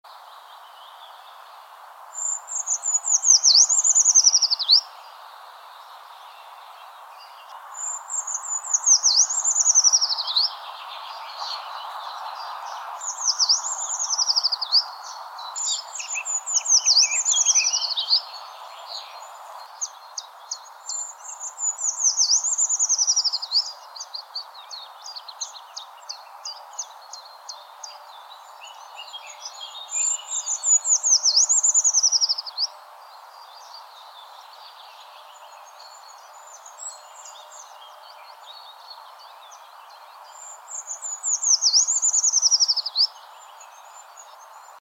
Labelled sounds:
Eurasian Treecreeper (Certhia familiaris)
- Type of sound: song
- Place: Augsburg, Stadtwald, (b), Germany
- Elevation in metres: 509
- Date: 2011-04-11
- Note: I ask if it is Regulus regulus. Thanks for Your help! , Johannes